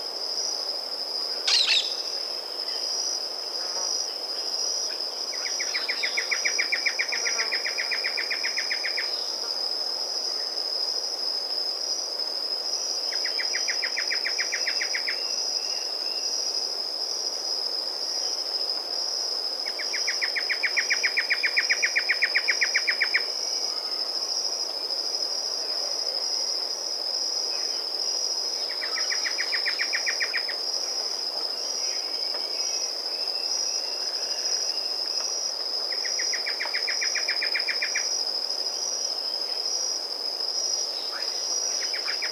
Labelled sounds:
Black-hooded Antwren (Formicivora erythronotos)
- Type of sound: song